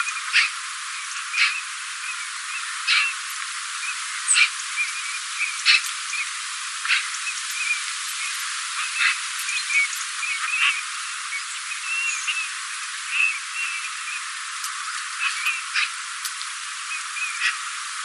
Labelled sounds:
Eurasian Teal (Anas crecca)
- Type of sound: call
- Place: Miramont-Sensacq, Landes, Aquitaine, France
- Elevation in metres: 190
- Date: 2013-11-14 11:00
- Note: At the edge of a lake. Hoarse calls next to calls of Anas crecca . Anas crecca also? Thank you in advance for helping me. Bernard